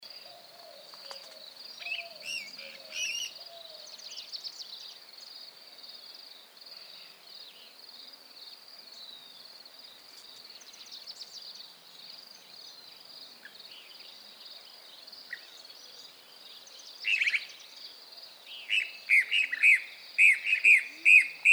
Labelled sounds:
Dusky-capped Flycatcher (Myiarchus tuberculifer)
- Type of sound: call
- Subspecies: olivascens
- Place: Portal, Arizona, United States
- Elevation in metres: 1400
- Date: 2012-06-23 05:23
- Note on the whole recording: interval shortened, two cuts combined, loud other species, some useful vocalizations, but a messy recording